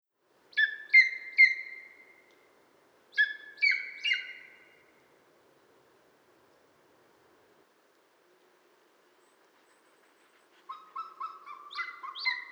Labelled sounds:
Golden Eagle (Aquila chrysaetos)
- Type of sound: begging call, call
- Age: juvenile
- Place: Gotland, Gotlands län, Sweden
- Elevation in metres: 30
- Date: 2018-07-08 16:18
- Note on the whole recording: Near fledged juvenil on nest. Adult call 10-12 sek and 41-43 sek